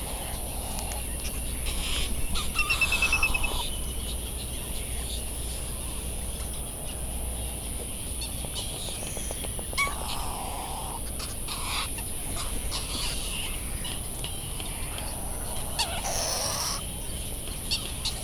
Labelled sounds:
Bonin Petrel (Pterodroma hypoleuca)